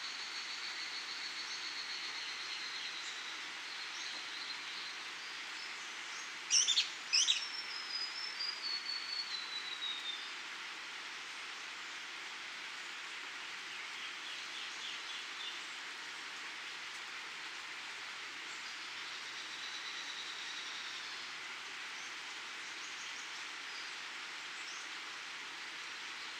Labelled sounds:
Serra do Mar Tyrannulet (Phylloscartes difficilis)
- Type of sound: song